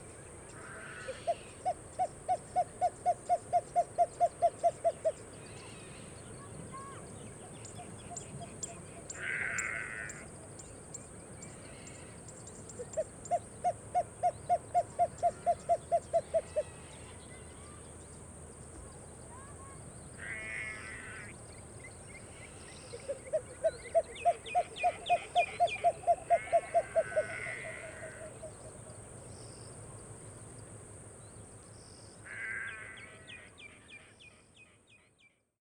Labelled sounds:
Malagasy Coucal (Centropus toulou)
- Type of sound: song